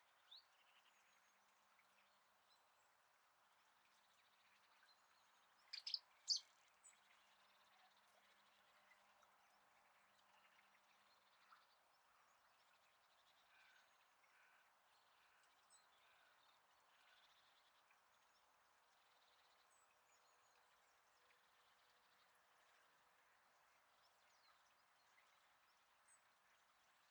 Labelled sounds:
Cetti's Warbler (Cettia cetti)